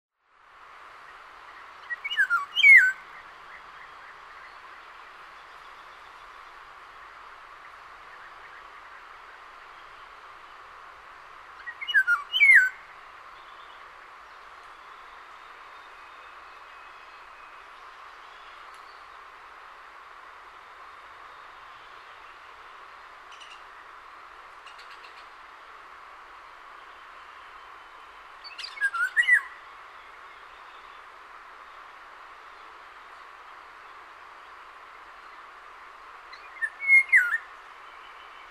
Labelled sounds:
Eurasian Golden Oriole (Oriolus oriolus)
- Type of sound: song
- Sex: male
- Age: adult
- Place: Karajalari, Kvemo Kartli, Georgia
- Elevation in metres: 360
- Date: 2022-05-14 13:00